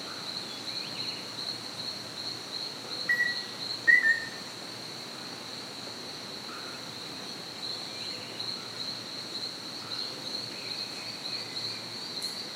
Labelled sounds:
Black-faced Antthrush (Formicarius analis)
- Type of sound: song